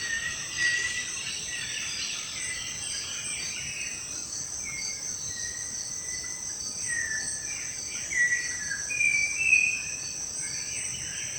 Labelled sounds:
Yellow-backed Oriole (Icterus chrysater)
- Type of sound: song